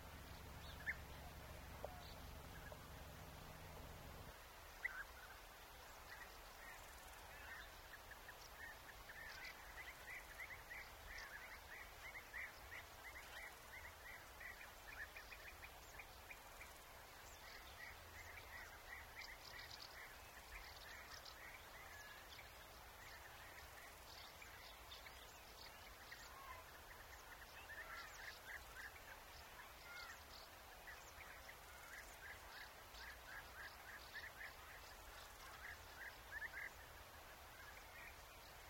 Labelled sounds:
European Bee-eater (Merops apiaster)